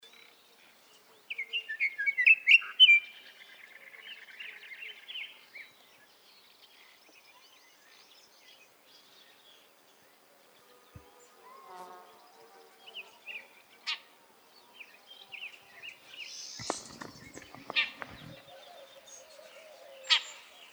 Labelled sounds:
Scott's Oriole (Icterus parisorum)
- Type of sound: call, song
- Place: Portal, Arizona, United States
- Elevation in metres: 1400
- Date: 2013-05-01 07:12
- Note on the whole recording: sub-adult (one-year-old) male singing from three different trees; recording is hard to follow if you are not comfortable with Bullock's vs. Scott's calls